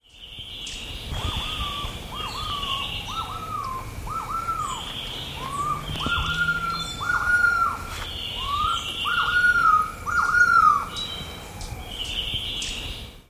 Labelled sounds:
Golden-headed Quetzal (Pharomachrus auriceps)
- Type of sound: song
- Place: La Mucuy, Sierra Nevada NP, Merida, Venezuela
- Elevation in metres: 1700